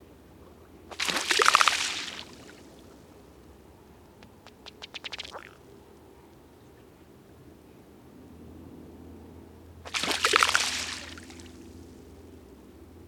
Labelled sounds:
Ruddy Duck (Oxyura jamaicensis)
- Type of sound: call
- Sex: male
- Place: Northumberland, England, United Kingdom
- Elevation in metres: 190
- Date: 1997-08-04 22:00
- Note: 'Ring-rush' display male close (another male Bubbling-display further off)